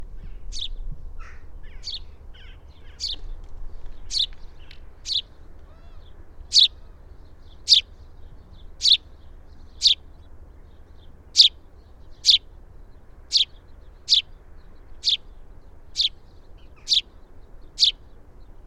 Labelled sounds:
House Sparrow (Passer domesticus)
- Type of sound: call
- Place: Ireland (near Arklow), Wicklow, County Wicklow, Ireland
- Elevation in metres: 20
- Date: 2021-07-29 11:00